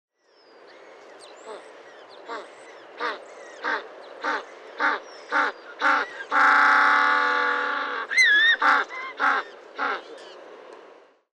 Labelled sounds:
African Penguin (Spheniscus demersus)
- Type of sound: call
- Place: Stone Point, Betty's Bay, Western Cape, South Africa
- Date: 2017-09-26 12:00